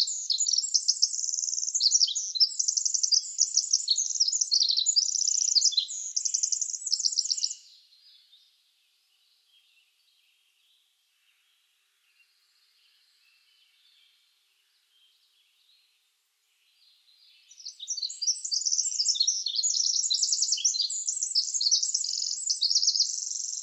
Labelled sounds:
Pacific Wren (Troglodytes pacificus)
- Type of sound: song